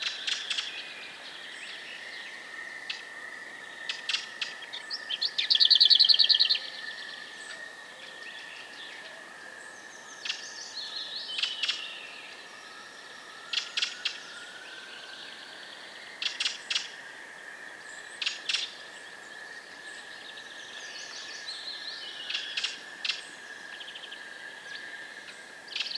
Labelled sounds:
Lesser Whitethroat (Curruca curruca)
- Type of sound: song